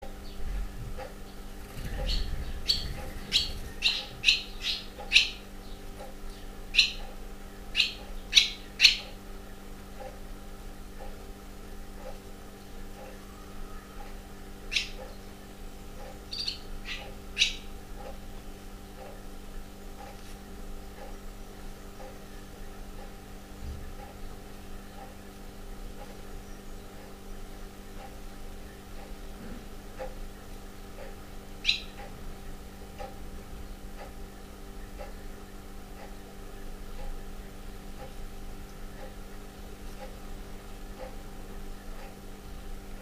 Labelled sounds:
Barn Swallow (Hirundo rustica)
- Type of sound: call, flight call, song
- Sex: female, male
- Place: chiclana, cádiz, andalucía, Spain
- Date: 2017-03-20